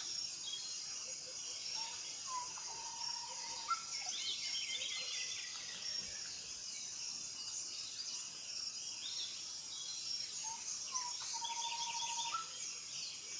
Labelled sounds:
Rufous-and-white Wren (Thryophilus rufalbus)
- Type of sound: song